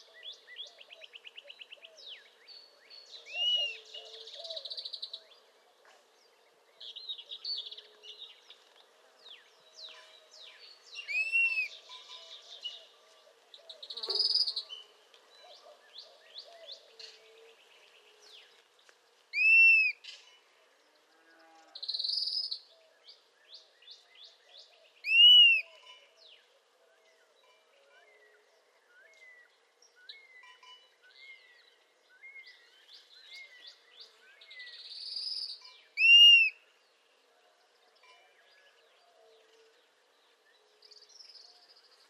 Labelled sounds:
Dusky-capped Flycatcher (Myiarchus tuberculifer)
- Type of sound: call